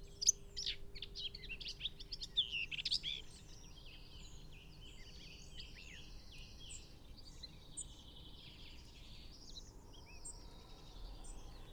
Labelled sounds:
Common Whitethroat (Curruca communis)
- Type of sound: song
- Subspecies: communis
- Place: Ryedale District (near West Lutton), North Yorkshire, England, United Kingdom
- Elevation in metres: 120
- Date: 2023-05-02 07:46